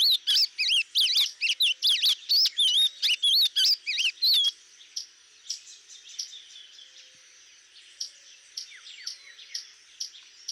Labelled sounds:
Wing-barred Seedeater (Sporophila americana)
- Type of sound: song